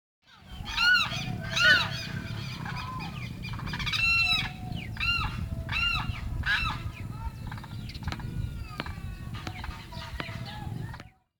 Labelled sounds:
Limpkin (Aramus guarauna)
- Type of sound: song
- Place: Pão de Açúcar-Alagoas-Brasil, Brazil
- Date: 2011-12-12 0:11
- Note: carão. gravado na lagoa do finado Armando machado , situada quase no centro da cidade. Pão de Açúcar-Alagoas-Brasil